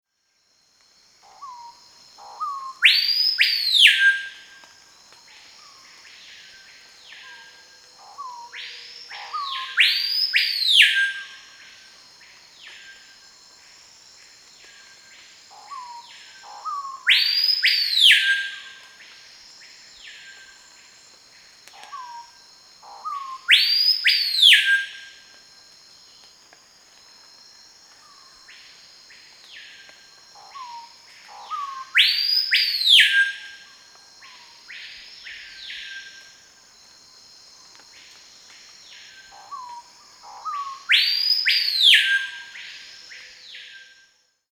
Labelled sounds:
Screaming Piha (Lipaugus vociferans)
- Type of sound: song
- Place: Roura, Montagne Maripa, French Guiana
- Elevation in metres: 20
- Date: 2010-07-15